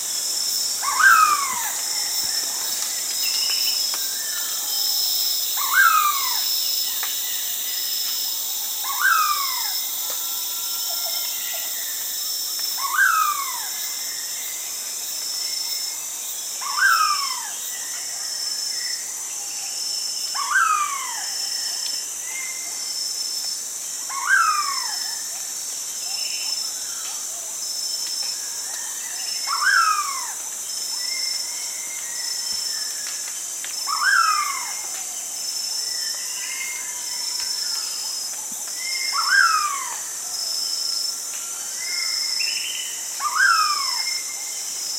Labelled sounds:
Blue-headed Pitta (Hydrornis baudii)
- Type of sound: song
- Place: Sabah; Danum Valley Conservation Area, Malaysia
- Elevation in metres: 550
- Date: 2018-02-23 10:00